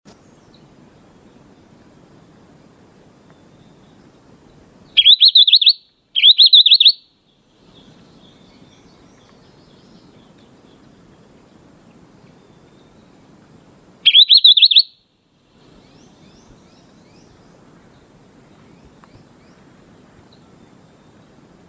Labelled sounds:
Mishmi Wren-Babbler (Spelaeornis badeigularis)
- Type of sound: song
- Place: Mid Elevation, Mishmi Hills, Arunachal Pradesh, India
- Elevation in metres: 1850
- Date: 2017-05-24 12:00